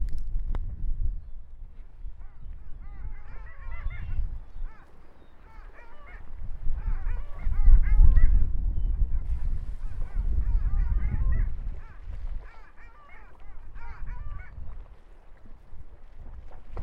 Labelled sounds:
Long-tailed Duck (Clangula hyemalis)
- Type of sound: call
- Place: Hel, Pomorskie Voivodeship, Poland
- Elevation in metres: 0
- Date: 2017-02-17 10:00